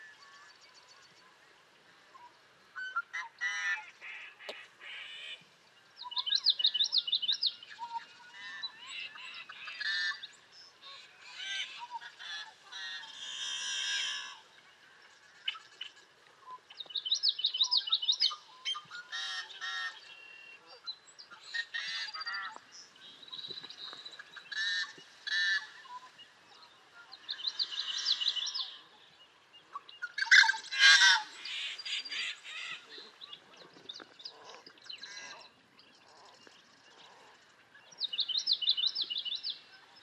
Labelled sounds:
Common Yellowthroat (Geothlypis trichas)
- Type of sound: song